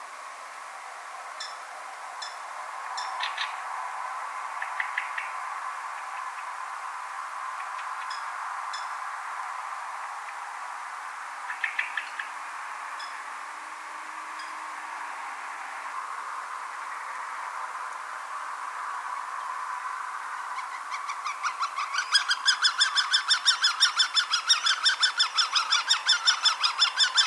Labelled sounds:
Common Kestrel (Falco tinnunculus)